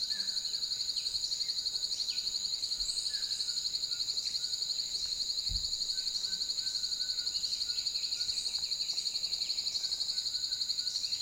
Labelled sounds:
Scaly-breasted Woodpecker (Celeus grammicus)
- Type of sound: song